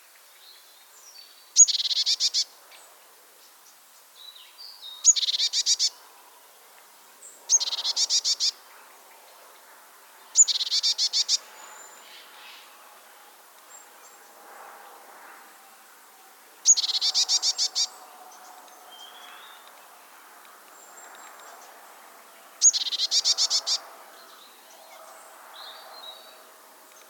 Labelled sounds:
Eurasian Blue Tit (Cyanistes caeruleus)
- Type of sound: song
- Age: adult
- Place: Arrondissement d'Arles (near Saint-Rémy-de-Provence), Bouches-du-Rhône, Provence-Alpes-Côte d'Azur, France
- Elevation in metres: 60
- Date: 2023-10-05 08:45